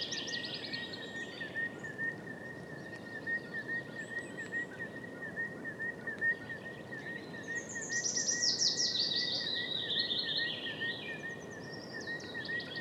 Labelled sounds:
Common Greenshank (Tringa nebularia)
- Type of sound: song